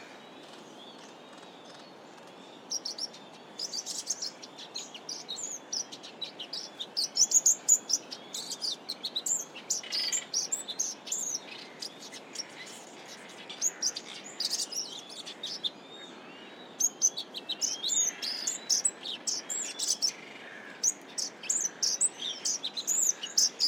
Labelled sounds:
Seychelles Sunbird (Cinnyris dussumieri)
- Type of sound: subsong